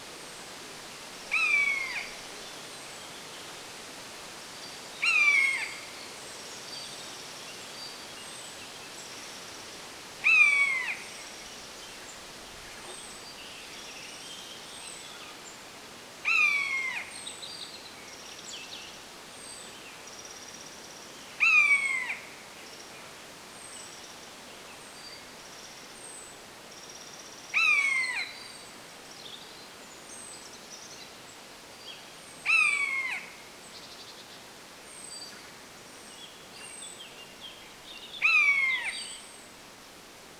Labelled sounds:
Common Buzzard (Buteo buteo)
- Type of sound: call